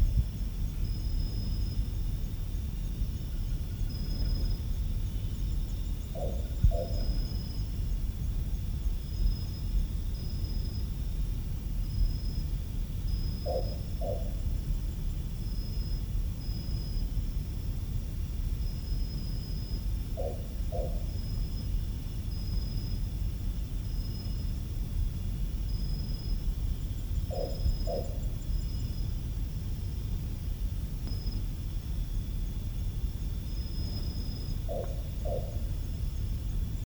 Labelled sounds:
Halmahera Boobook (Ninox hypogramma)
- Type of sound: song